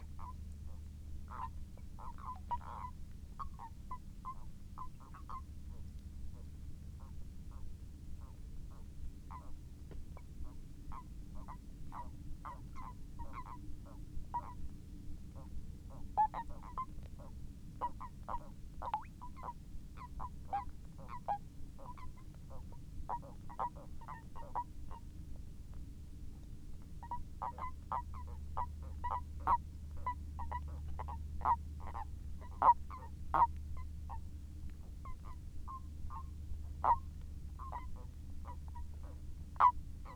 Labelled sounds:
Common Toad (Bufo bufo)
- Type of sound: advertisement call